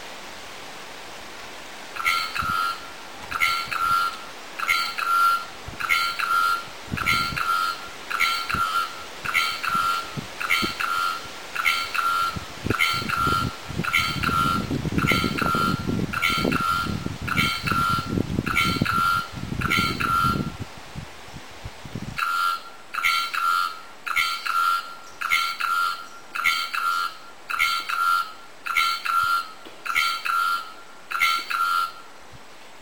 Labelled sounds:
Bearded Bellbird (Procnias averano)
- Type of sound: song